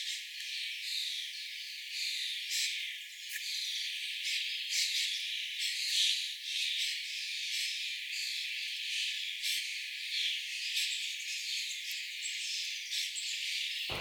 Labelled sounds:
Common Starling (Sturnus vulgaris)
- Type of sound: call